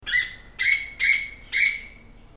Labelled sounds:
Asian Koel (Eudynamys scolopaceus)
- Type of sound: call
- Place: Aldona, North Goa, Goa, India
- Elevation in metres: 0
- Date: 2012-04-17 18:28